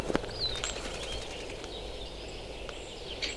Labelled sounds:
Great Spotted Woodpecker (Dendrocopos major)
- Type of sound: call, flight call
- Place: Miesbach (near Schliersee), Oberbayern, Bayern, Germany
- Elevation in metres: 1300
- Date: 2019-05-31 07:30
- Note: Wing flutter and call